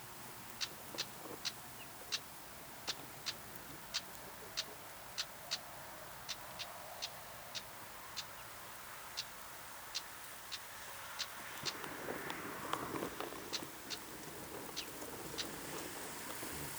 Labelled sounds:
Booted Warbler (Iduna caligata)